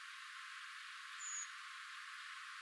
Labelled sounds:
Redwing (Turdus iliacus)
- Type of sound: nocturnal flight call
- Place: Genova, Città Metropolitana di Genova, Liguria, Italy
- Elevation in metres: 10
- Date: 2020-11-15 00:28